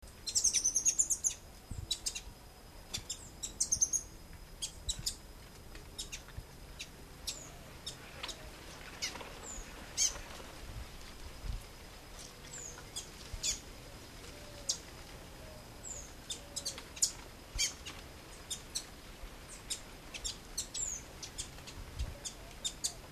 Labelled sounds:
Guira Tanager (Hemithraupis guira)
- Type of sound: song
- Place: Goiatins, Cartucho, Tocantins, Brazil
- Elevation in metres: 200
- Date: 2008-06-20 07:15